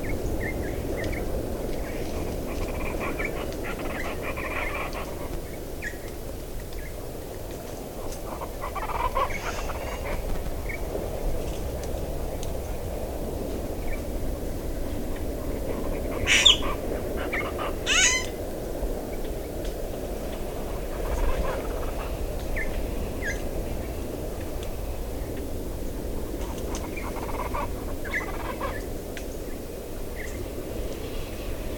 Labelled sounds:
Mexican Cacique (Cassiculus melanicterus)